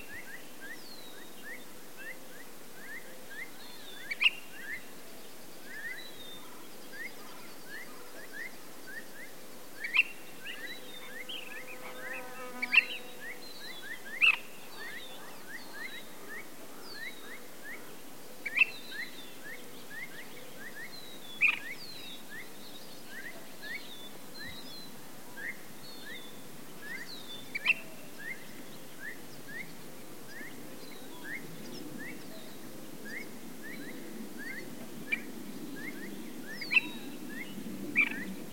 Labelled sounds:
Ash-throated Flycatcher (Myiarchus cinerascens)
- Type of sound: call